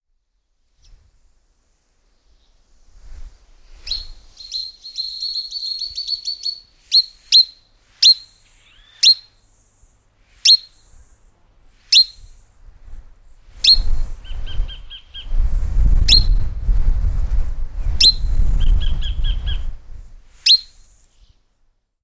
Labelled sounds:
Brown Treecreeper (Climacteris picumnus)
- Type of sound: call
- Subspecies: picumnus
- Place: Macquarie Marshes, Warren Shire Council, New South Wales, Australia
- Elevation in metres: 150
- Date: 2016-11-26 15:30